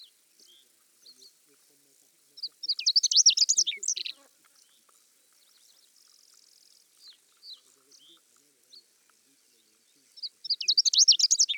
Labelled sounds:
Chestnut-eared Bunting (Emberiza fucata)
- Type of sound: song